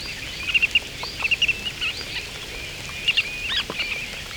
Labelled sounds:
Ruddy Turnstone (Arenaria interpres)
- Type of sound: call
- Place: Nordfriesland (near Tönning), Schleswig-Holstein, Germany
- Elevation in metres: 0
- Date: 2023-08-24 18:30
- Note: call out of multi-species flock of resting waders